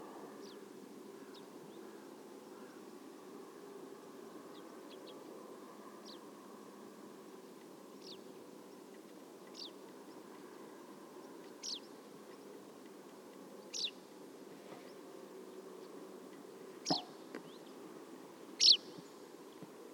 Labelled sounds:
Tawny Pipit (Anthus campestris)
- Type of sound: flight call
- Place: Arrondissement de Poitiers (near Beaumont Saint-Cyr), Vienne, Nouvelle-Aquitaine, France
- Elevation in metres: 130
- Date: 2015-08-29 09:00
- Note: Migrant bird